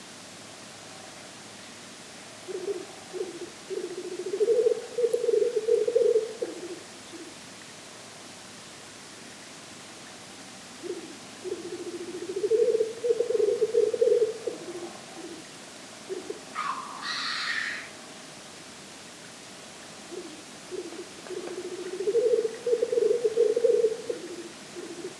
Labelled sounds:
Black Grouse (Lyrurus tetrix)
- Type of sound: song